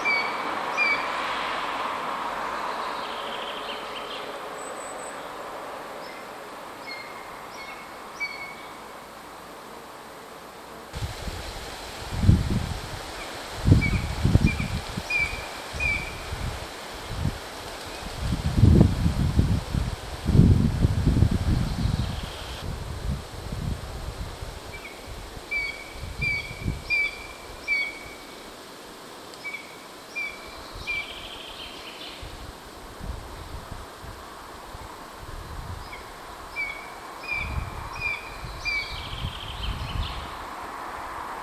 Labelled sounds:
Common Buzzard (Buteo buteo)
- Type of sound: alarm call